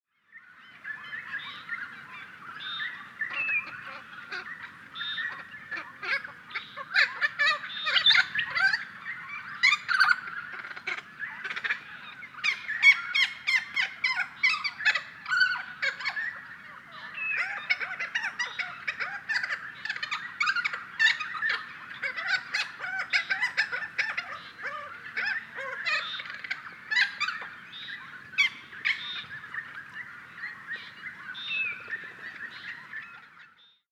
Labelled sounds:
Noisy Friarbird (Philemon corniculatus)
- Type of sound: song
- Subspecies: monachus
- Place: Gilgai Wetland, Pilliga, New South Wales, Australia
- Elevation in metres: 220
- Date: 2020-06-28 08:00